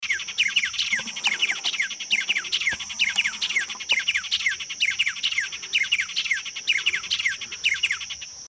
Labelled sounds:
White-rumped Tanager (Cypsnagra hirundinacea)
- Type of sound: song
- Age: adult
- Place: Asent. 3 de Febrero, Santa Rosa del Aguaray, San Pedro, Paraguay
- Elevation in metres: 200
- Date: 2023-12-02 09:30